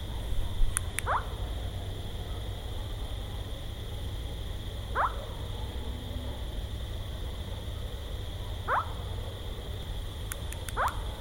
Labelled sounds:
Indian Scops Owl (Otus bakkamoena)